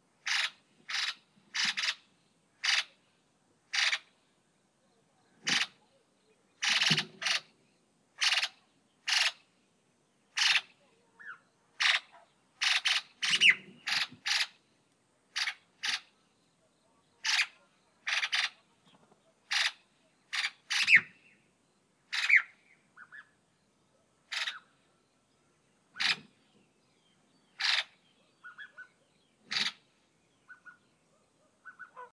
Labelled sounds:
Masked Laughingthrush (Pterorhinus perspicillatus)
- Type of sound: call